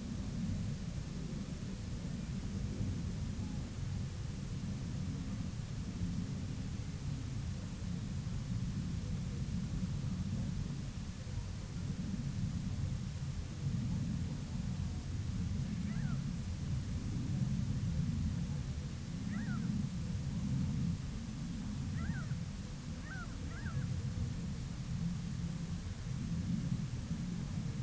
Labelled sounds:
Mediterranean Gull (Ichthyaetus melanocephalus)